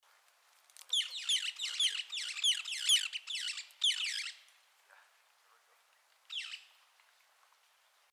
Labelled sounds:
Boat-billed Flycatcher (Megarynchus pitangua)
- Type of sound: interaction call
- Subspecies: mexicanus
- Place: El Sumidero, Chiapas, Mexico
- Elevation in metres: 1000
- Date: 2015-03-21 09:02
- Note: interaction calls as one bird flew in to join another; third of three of these birds, the others being XC335635 and XC335636